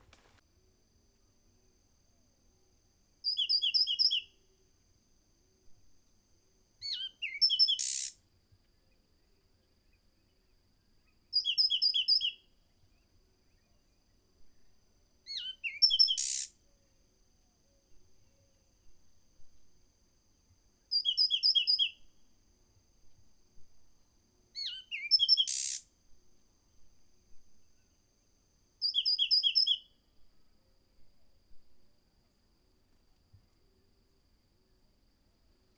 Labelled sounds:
Zapata Wren (Ferminia cerverai)
- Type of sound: song
- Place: La Turba, Cienaga Zapata, Matanzas, Cuba
- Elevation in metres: 10
- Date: 2006-01-28 08:30
- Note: An amazingly responsive bird that came in and perched on a branch 7 metres away from us singing and giving prolonged views!